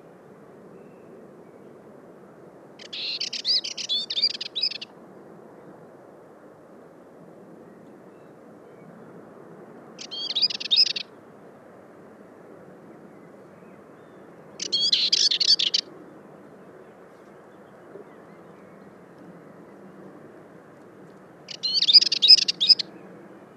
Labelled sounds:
Dartford Warbler (Curruca undata)
- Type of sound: song